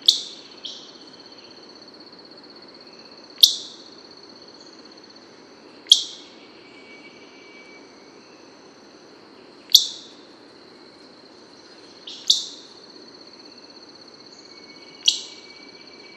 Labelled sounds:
Lesser Melampitta (Melampitta lugubris)
- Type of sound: call